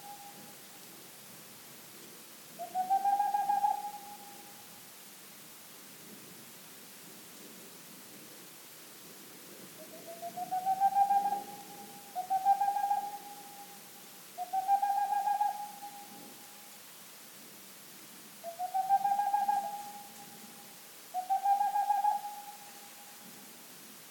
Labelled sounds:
Boreal Owl (Aegolius funereus)
- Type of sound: song